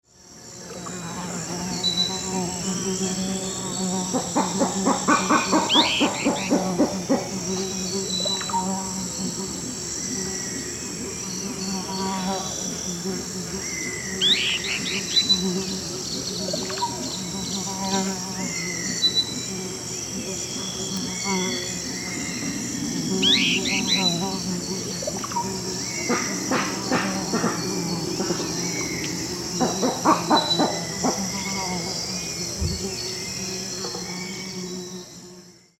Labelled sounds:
Boat-billed Heron (Cochlearius cochlearius)
- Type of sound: call
- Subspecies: cochlearius
- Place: Orellana: Laguna Añangu ('Napo Wildlife Center'), s-bank Río Napo, Ecuador
- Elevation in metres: 230
- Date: 1995-12-13 7:20